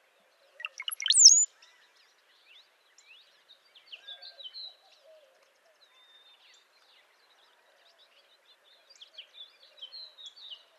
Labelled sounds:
Brown-headed Cowbird (Molothrus ater)